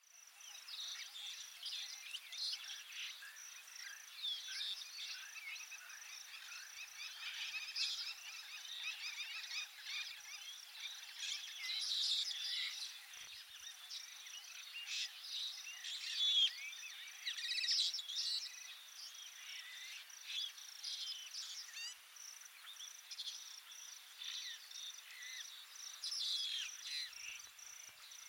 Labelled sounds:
Senegal Parrot (Poicephalus senegalus)
- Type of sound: flight call
- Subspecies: senegalus
- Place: Réserve naturelle communautaire de Palmarin, Fatick, Senegal
- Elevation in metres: 5
- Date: 2016-01-29 19:00
- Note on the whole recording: 30-40 birds at dusk, likely near a night roost